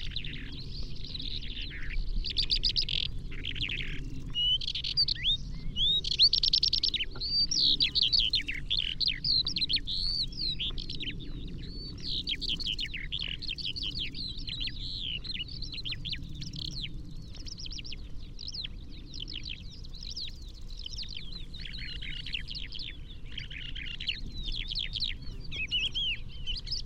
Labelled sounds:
Calandra Lark (Melanocorypha calandra)